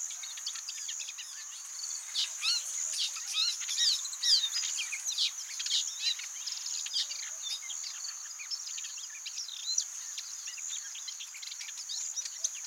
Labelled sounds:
Eastern Olivaceous Warbler (Iduna pallida)
- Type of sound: song